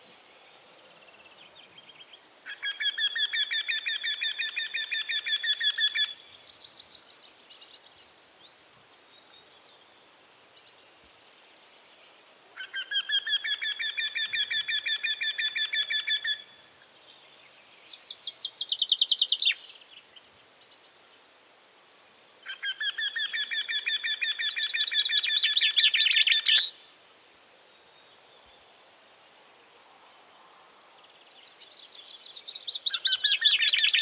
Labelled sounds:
Eurasian Wryneck (Jynx torquilla)
- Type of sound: song
- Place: Kalmthout, Antwerpen, Vlaanderen, Belgium
- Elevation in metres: 20
- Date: 2020-04-25 00:00